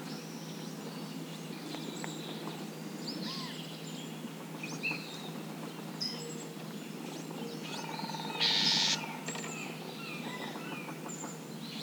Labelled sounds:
Bewick's Wren (Thryomanes bewickii)